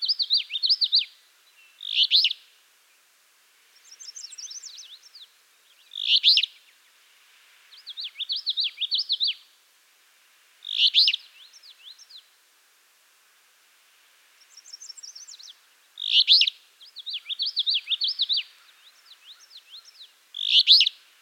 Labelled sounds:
Alder Flycatcher (Empidonax alnorum)
- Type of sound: song